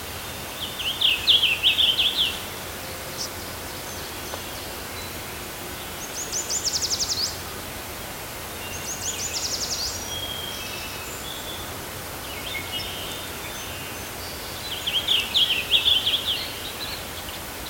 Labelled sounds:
Blue Grosbeak (Passerina caerulea)
- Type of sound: song
- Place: Hawk Rise Sanctuary (near Linden), Union County, New Jersey, United States
- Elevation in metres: 0
- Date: 2020-05-14 07:00